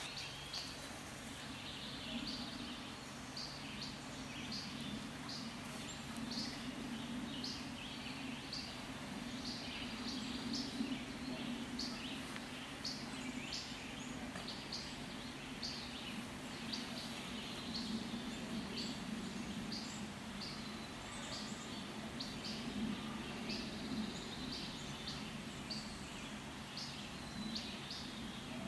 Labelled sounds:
Least Flycatcher (Empidonax minimus)
- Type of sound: call
- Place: Curtis S. Read Scout Reservation, Brant Lake, New York, United States
- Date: 2019-07-13 19:30